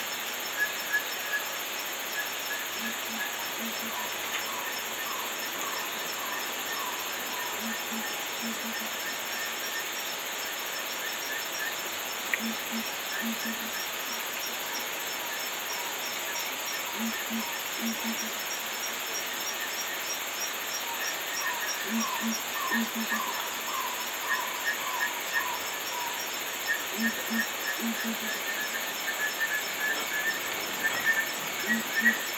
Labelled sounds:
African Barred Owlet (Glaucidium capense)